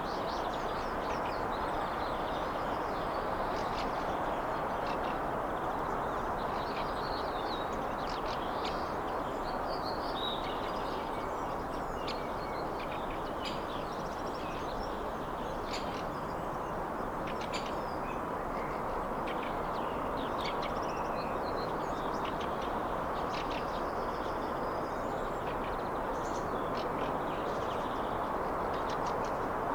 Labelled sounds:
European Greenfinch (Chloris chloris)
- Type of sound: call